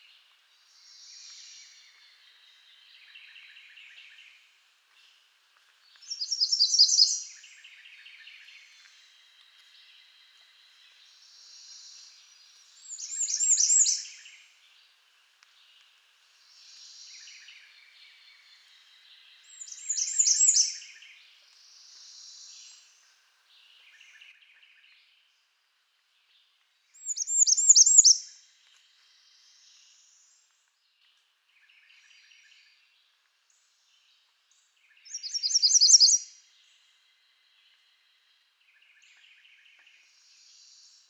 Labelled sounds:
American Redstart (Setophaga ruticilla)
- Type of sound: song